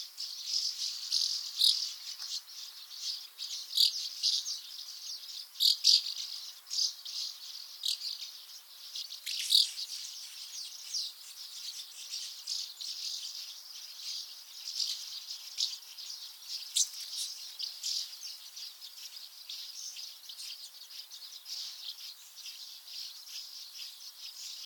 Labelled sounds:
Common House Martin (Delichon urbicum)